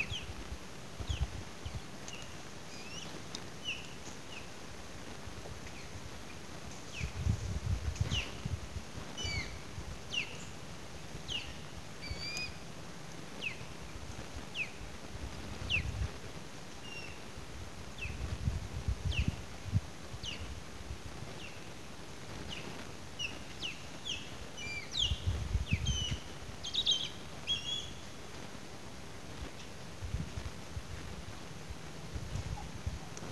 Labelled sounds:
Western Osprey (Pandion haliaetus)
- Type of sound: flight call